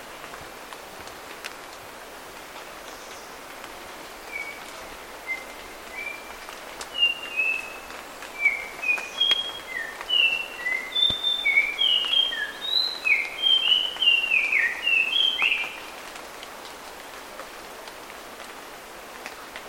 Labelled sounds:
White-browed Shortwing (Brachypteryx montana)
- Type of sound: song